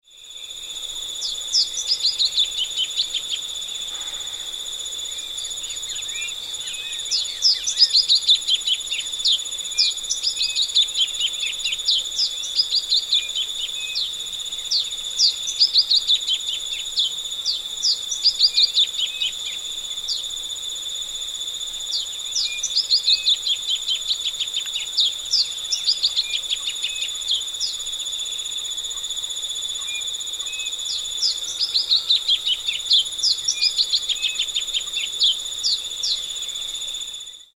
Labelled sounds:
Southern Yellowthroat (Geothlypis velata)
- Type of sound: song
- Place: Morada da Ganja, Barra Mansa, Rio de janeiro, Brazil
- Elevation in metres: 427
- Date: 2009-08-18 8:45